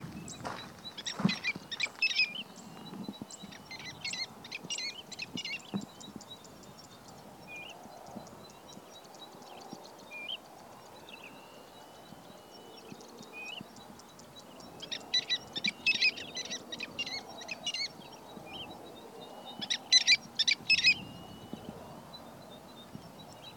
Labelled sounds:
Orange River Francolin (Scleroptila gutturalis)
- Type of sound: call
- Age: adult
- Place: Grootvlei grasslands, Dewetsdorp rd, Bloemfontein, Free State, South Africa
- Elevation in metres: 1400
- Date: 2022-12-26 07:00